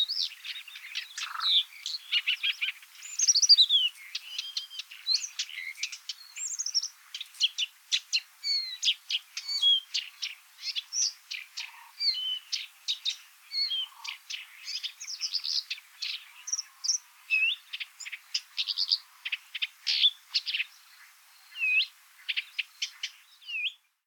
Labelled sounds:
Blyth's Reed Warbler (Acrocephalus dumetorum)
- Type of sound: song